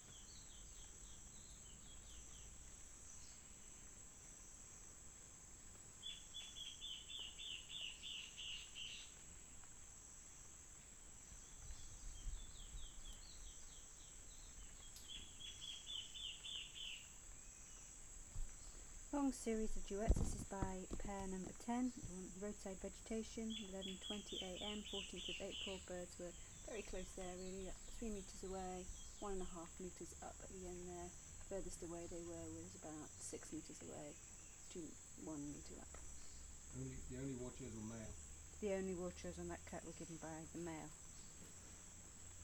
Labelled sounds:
Peruvian Warbling Antbird (Hypocnemis peruviana)
- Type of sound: song